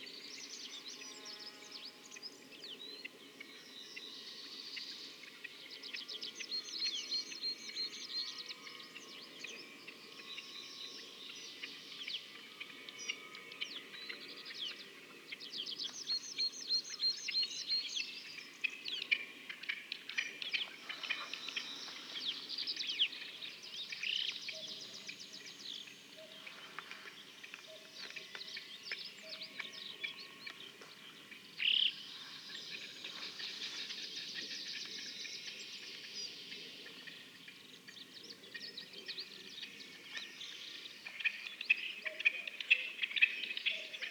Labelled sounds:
Rock Partridge (Alectoris graeca)
- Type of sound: subsong